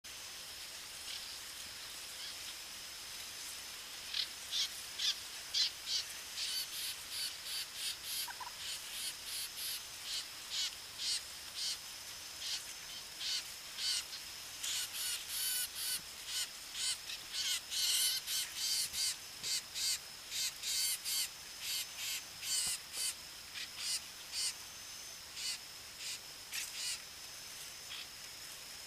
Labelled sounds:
Eurasian Reed Warbler (Acrocephalus scirpaceus)
- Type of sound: begging call
- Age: juvenile
- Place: brazo del este, sevilla, andalucía, Spain
- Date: 2016-08-13